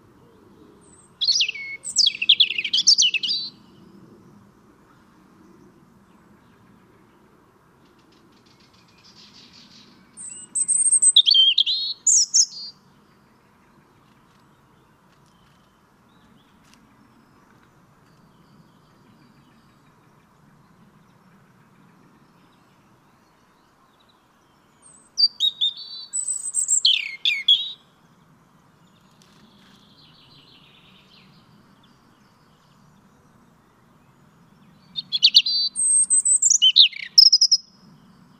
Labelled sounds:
European Robin (Erithacus rubecula)
- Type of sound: song